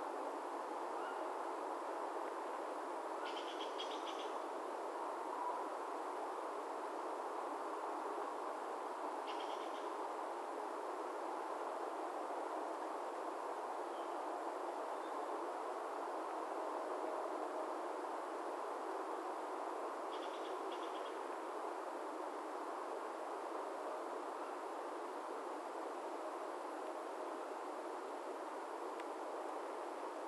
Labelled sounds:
Tawny Owl (Strix aluco)
- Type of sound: call